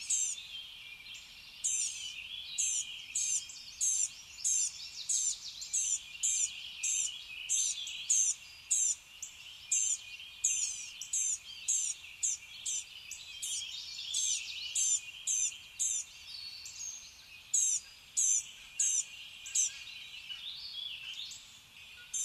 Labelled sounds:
Blue-grey Gnatcatcher (Polioptila caerulea)
- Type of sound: song